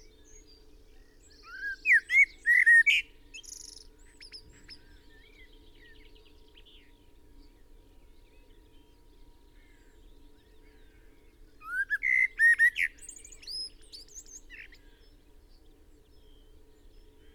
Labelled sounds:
Common Blackbird (Turdus merula)
- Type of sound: song